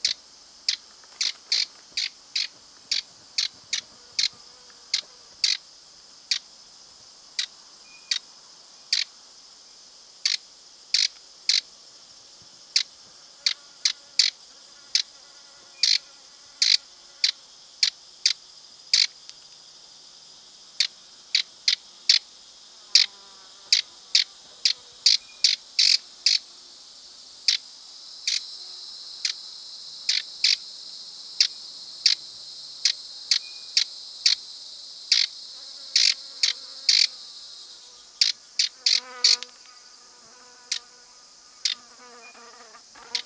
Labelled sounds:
Sunda Bush Warbler (Horornis vulcanius)
- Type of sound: call